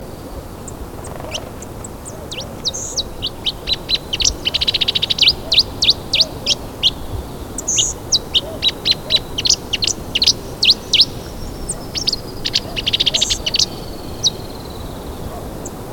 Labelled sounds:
Citron-headed Yellow Finch (Sicalis luteocephala)
- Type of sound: song
- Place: KM marker 183 on old road to Cochabamba, beyond Siberia, Bolivia
- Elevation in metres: 183
- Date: 2003-02-22 07:40
- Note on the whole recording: Perch height 3 m. Distance to mike: 30 (first cut), 10 (second cut) m. series of songs given by single male bird from the top of a roadside bush. Habitat: xerophytic scrub, Roadside. Ref: BOL01A342